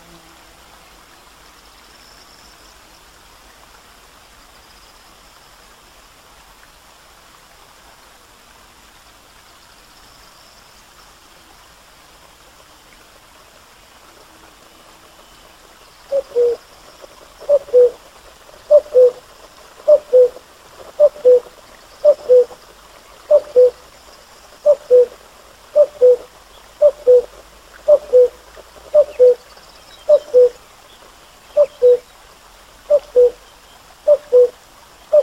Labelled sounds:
Common Cuckoo (Cuculus canorus)
- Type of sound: song